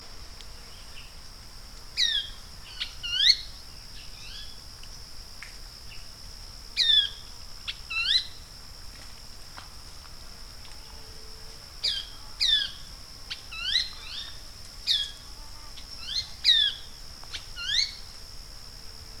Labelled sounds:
White-lored Spinetail (Synallaxis albilora)
- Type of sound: song
- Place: Pantanal, Pixaim area, Mato Grosso, Brazil
- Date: 2005-08-01 09:30
- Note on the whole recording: ID certainty 100%. (Archiv. tape 379 side B track 4 seq. A)